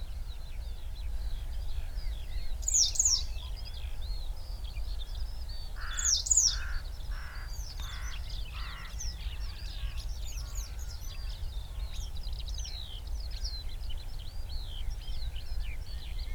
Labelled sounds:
Western Yellow Wagtail (Motacilla flava)